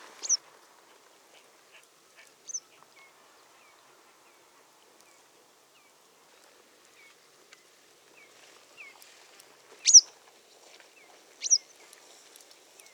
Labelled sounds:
Western Yellow Wagtail (Motacilla flava)
- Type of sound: flight call
- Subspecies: leucocephala
- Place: Altanteel, Zereg, Khovd, Mongolia
- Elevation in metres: 1100
- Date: 2022-09-02 09:30